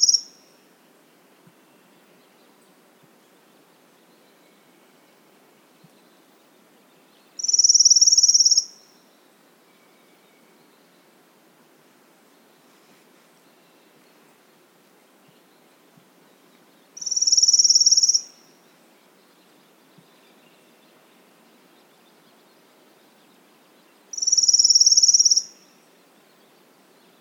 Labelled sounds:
Pale-legged Leaf Warbler (Phylloscopus tenellipes)
- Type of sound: song